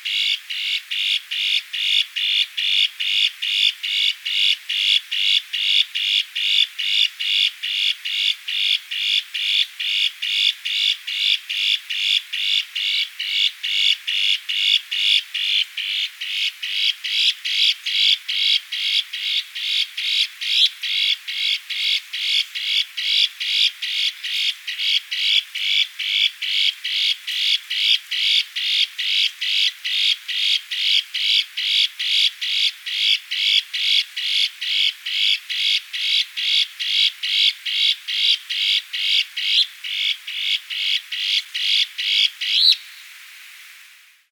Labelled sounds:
Rufous-banded Miner (Geositta rufipennis)
- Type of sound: song